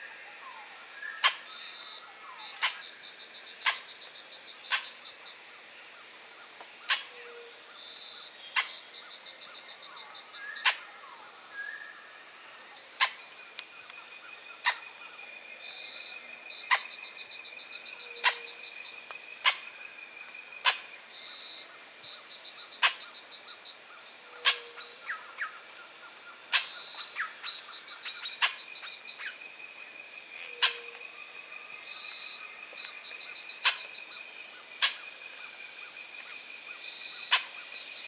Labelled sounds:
Peruvian Recurvebill (Syndactyla ucayalae)
- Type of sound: call